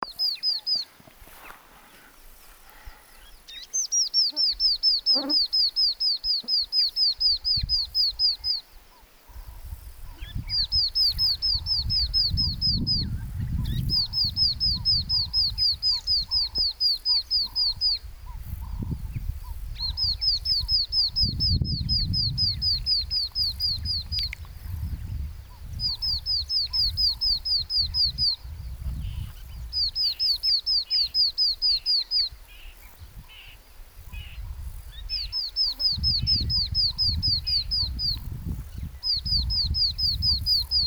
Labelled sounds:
Rufous-eared Warbler (Malcorus pectoralis)
- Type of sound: call
- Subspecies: pectoralis
- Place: Drainage line near stream, Traacha, Smithfield, Free State, South Africa
- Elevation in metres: 1300
- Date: 2022-03-17 11:00